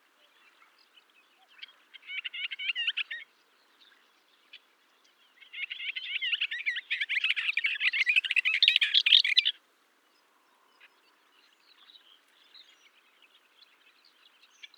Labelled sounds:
Booted Warbler (Iduna caligata)